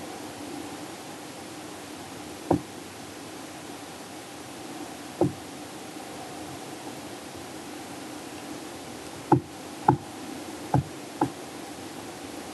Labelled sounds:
Black Woodpecker (Dryocopus martius)
- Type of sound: drumming